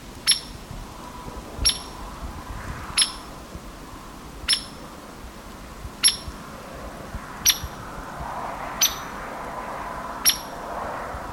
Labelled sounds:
Hairy Woodpecker (Leuconotopicus villosus)
- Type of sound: call